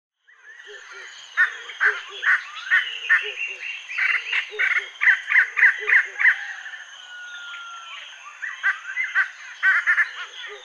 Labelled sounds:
Yellow-bellied Greenbul (Chlorocichla flaviventris)
- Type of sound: dawn song
- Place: Okavango river area, Rundu, Namibia
- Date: 2016-11-17 5:15